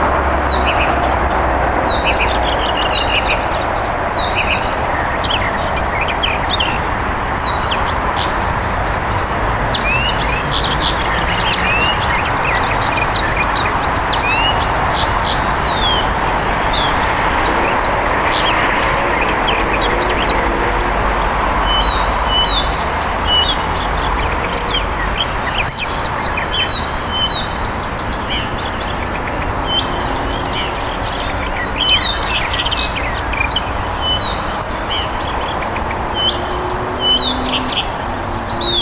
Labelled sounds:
Blyth's Reed Warbler (Acrocephalus dumetorum)
- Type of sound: song